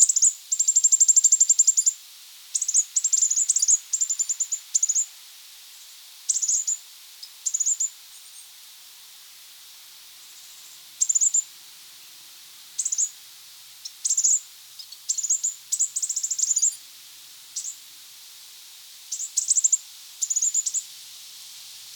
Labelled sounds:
Buff-rumped Thornbill (Acanthiza reguloides)